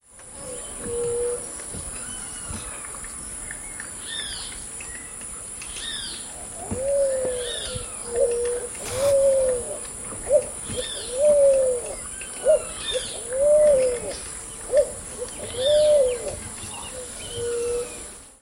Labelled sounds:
Pale-vented Pigeon (Patagioenas cayennensis)
- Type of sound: song
- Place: Los Llanos, Apure, Venezuela
- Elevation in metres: 90
- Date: 2013-04-12 00:00